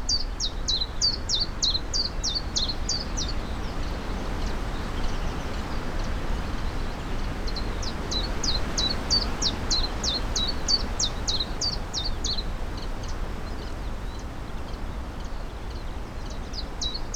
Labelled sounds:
Common Chiffchaff (Phylloscopus collybita)